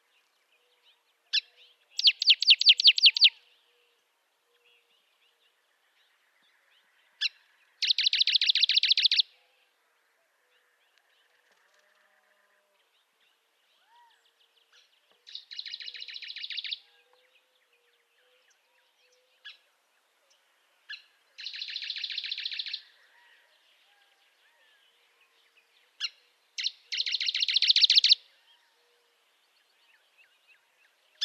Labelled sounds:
Canyon Towhee (Melozone fusca)